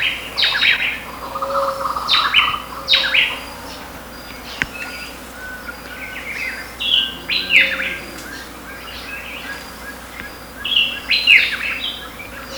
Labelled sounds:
Buff-breasted Wren (Cantorchilus leucotis)